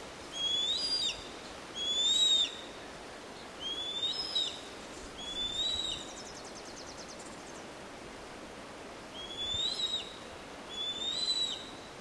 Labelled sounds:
African Harrier-Hawk (Polyboroides typus)
- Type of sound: flight call